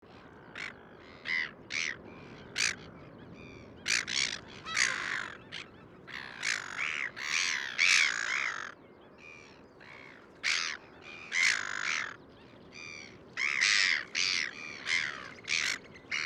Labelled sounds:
Black-billed Gull (Chroicocephalus bulleri)
- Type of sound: call
- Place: Timaru, Canterbury, New Zealand
- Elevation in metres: 0
- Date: 2013-10-09 19:00